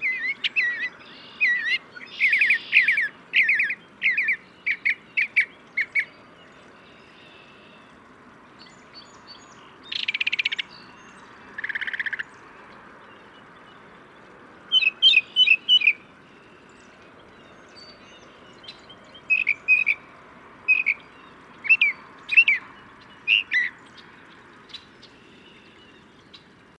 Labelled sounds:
Northern Mockingbird (Mimus polyglottos)